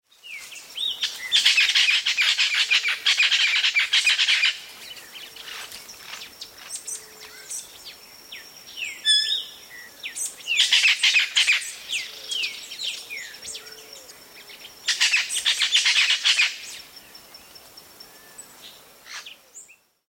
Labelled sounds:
Scaly-headed Parrot (Pionus maximiliani)
- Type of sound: call
- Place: Campo Mourao, Paraná., Brazil
- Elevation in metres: 600
- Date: 2013-10-12 16:00